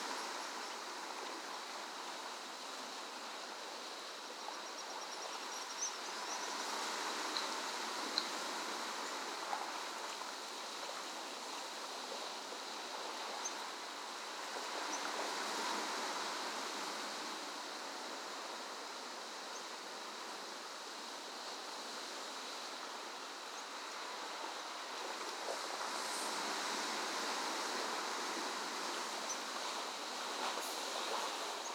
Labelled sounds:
Pigeon Guillemot (Cepphus columba)